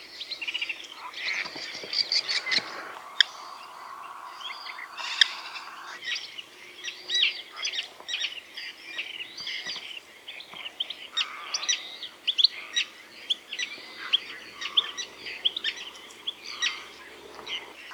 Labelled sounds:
Common Tern (Sterna hirundo)
- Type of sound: call, flight call
- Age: juvenile
- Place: Vauvert, Gard, Occitanie, France
- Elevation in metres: 0
- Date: 2017-07-29 08:00